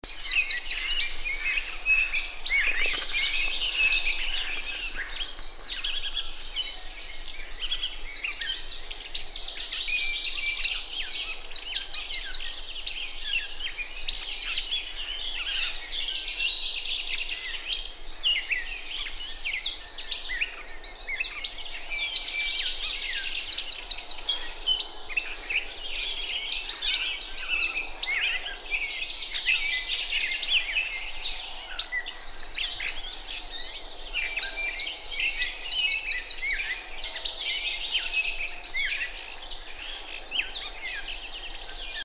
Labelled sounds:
Least Flycatcher (Empidonax minimus)
- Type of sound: call
- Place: 3 km south of Fishing Lake, SK, Canada
- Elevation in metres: 3
- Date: 2013-05-28 06:41